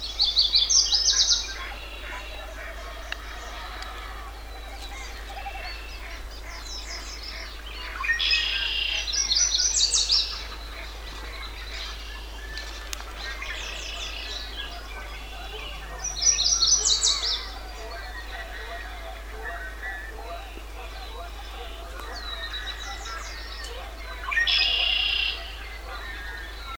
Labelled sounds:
Red-winged Blackbird (Agelaius phoeniceus)
- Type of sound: song